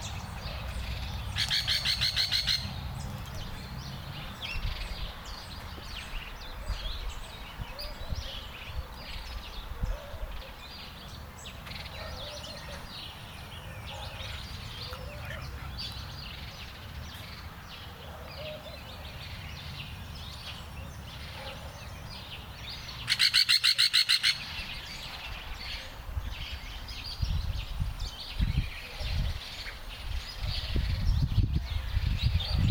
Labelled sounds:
Cardinal Woodpecker (Dendropicos fuscescens)
- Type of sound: call